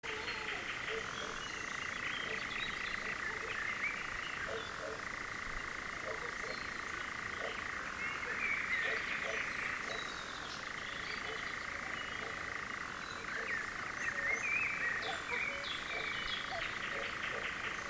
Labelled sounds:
European Nightjar (Caprimulgus europaeus)
- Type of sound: full song
- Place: Yamanchurino, Yalchiksky District, Chuvashia Republic, Russian Federation
- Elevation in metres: 100
- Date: 2023-05-26 04:00